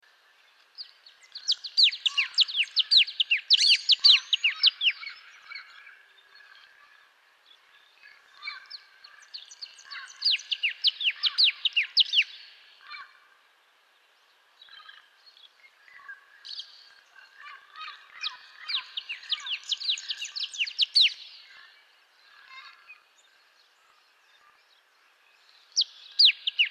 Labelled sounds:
Bolivian Blackbird (Oreopsar bolivianus)
- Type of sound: call, song
- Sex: male, uncertain
- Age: adult
- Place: Reserva Paraba Frente Roja (Armonia), Departamento de Cochabamba, Bolivia
- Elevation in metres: 1500
- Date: 2021-11-22 06:01
- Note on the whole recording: singing from the top of a 6 m tree, semi-exposed perch; flicking its wings and tail as it sang; another bird 30-40 m off to the side, calling occasionally